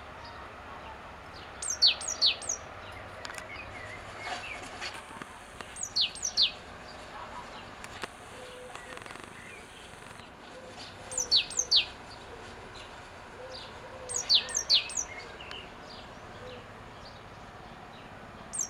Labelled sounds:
Great Tit (Parus major)
- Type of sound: song